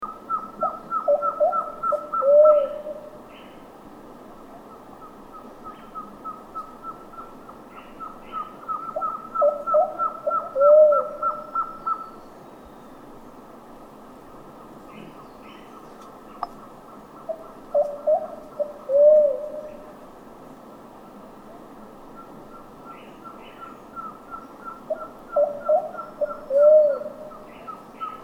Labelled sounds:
Plumbeous Pigeon (Patagioenas plumbea)
- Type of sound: song
- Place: Monte Alegre, Telêmaco Borba, Paraná, Brazil
- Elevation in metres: 850
- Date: 2012-07-31 16:00
- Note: FNJV 29649 - Casa da Floresta